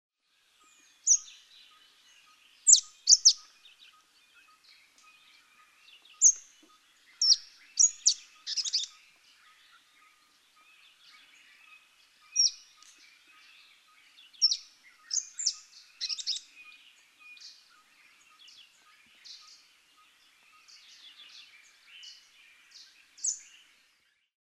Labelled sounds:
Eastern Miombo Sunbird (Cinnyris manoensis)
- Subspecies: pintoi